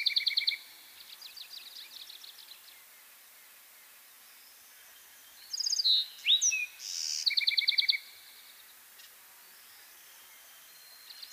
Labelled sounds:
Bewick's Wren (Thryomanes bewickii)
- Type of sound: song